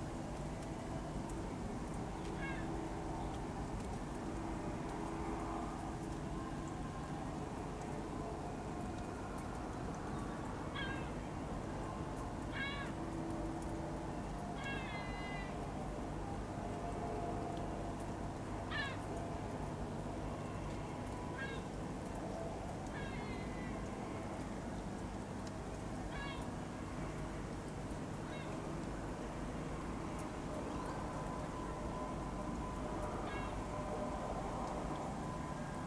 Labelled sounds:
Lesser Black-backed Gull (Larus fuscus)
- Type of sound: nocturnal flight call